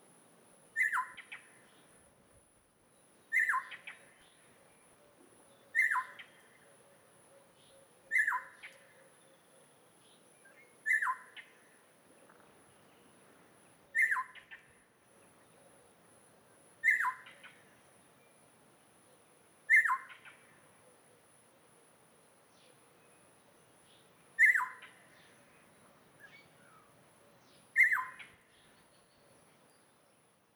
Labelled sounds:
Yellow-crowned Gonolek (Laniarius barbarus)
- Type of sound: song